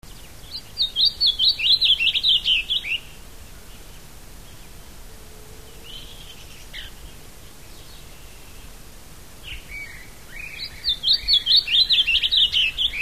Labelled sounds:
Southern Yellowthroat (Geothlypis velata)
- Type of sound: song
- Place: Aguará Ñu, Canindeyú, Paraguay
- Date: 1997-10-08 6:30